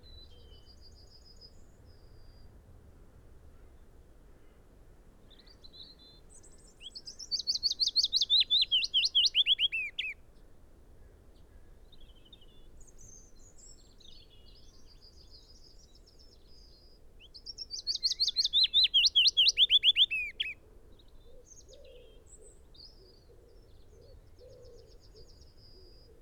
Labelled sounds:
Willow Warbler (Phylloscopus trochilus)
- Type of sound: song